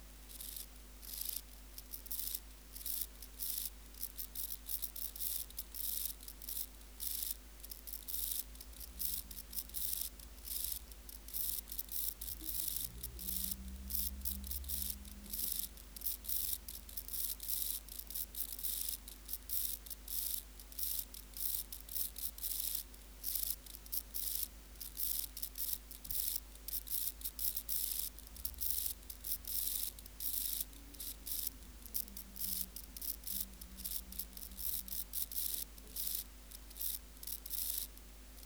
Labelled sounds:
Chorthippus karelini
- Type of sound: courtship song